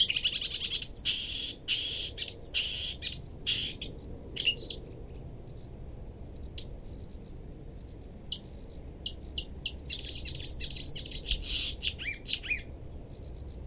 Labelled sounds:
Marsh Warbler (Acrocephalus palustris)
- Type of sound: song